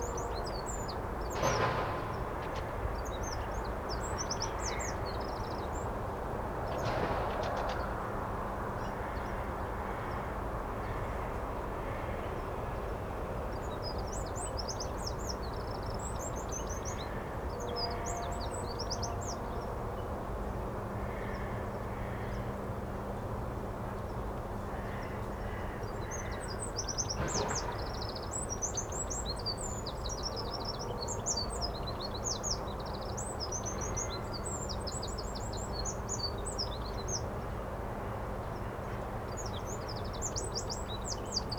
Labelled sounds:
Eurasian Wren (Troglodytes troglodytes)
- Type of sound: song